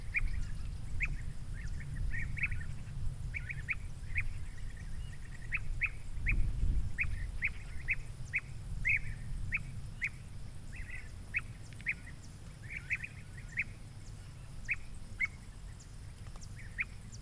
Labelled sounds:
European Bee-eater (Merops apiaster)
- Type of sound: call, flight call
- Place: Atessa, Province of Chieti, Abruzzo, Italy
- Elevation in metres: 150
- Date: 2023-08-08 19:00